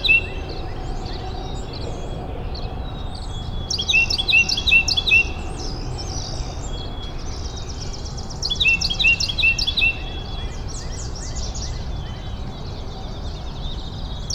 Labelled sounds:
Carolina Wren (Thryothorus ludovicianus)
- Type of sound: song